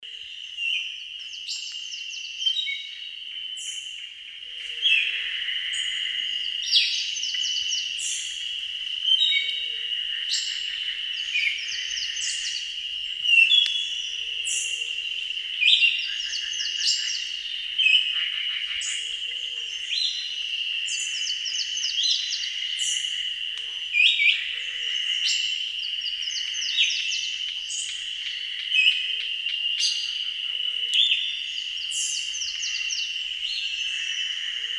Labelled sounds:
Black-hooded Thrush (Turdus olivater)
- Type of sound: song
- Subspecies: sanctaemartae
- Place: El Dorado lodge, Cumbre trail, Santa Marta, Magdalena, Colombia
- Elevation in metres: 2000
- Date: 2019-05-31 05:06